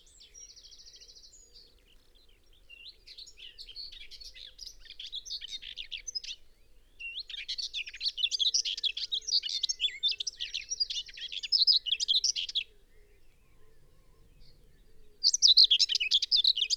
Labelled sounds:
Common Whitethroat (Curruca communis)
- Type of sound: song